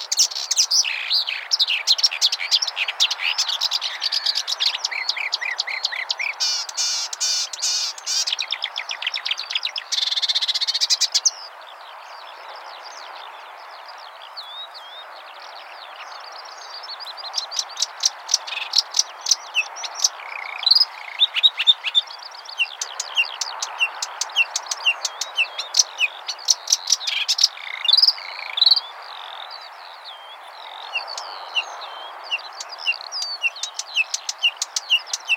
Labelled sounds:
Marsh Warbler (Acrocephalus palustris)
- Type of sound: song